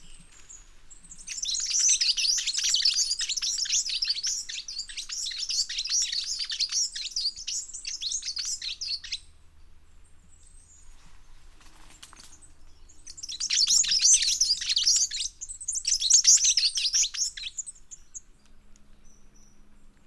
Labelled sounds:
Yellow-thighed Brushfinch (Atlapetes tibialis)
- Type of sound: call